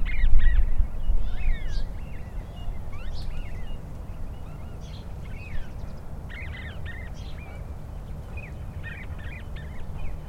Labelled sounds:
Grey Hypocolius (Hypocolius ampelinus)
- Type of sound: call